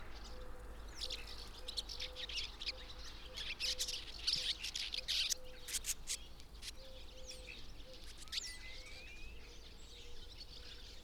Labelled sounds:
Barn Swallow (Hirundo rustica)
- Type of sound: call, song
- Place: Ryedale District (near Helperthorpe), North Yorkshire, England, United Kingdom
- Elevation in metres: 80
- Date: 2016-08-10 06:22